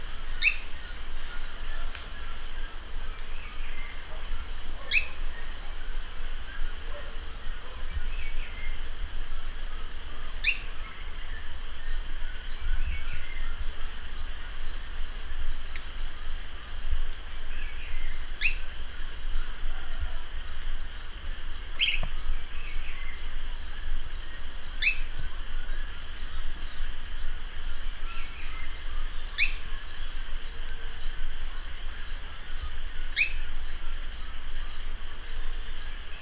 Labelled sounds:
Stripe-necked Tody-Tyrant (Hemitriccus striaticollis)
- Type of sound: song